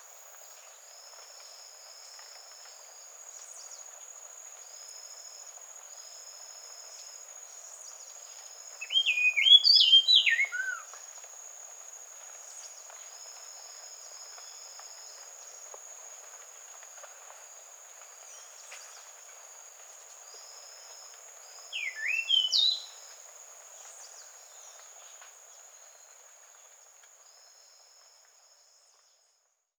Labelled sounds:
White-breasted Wood Wren (Henicorhina leucosticta)
- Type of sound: song